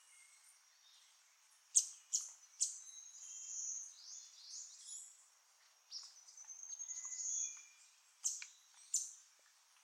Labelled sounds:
Scaly-throated Foliage-gleaner (Anabacerthia variegaticeps)
- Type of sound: call
- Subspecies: temporalis
- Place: San Miguel de los Bancos (near Los Bancos), Los Bancos Canton, Pichincha, Ecuador
- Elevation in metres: 1200
- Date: 2023-09-18 15:30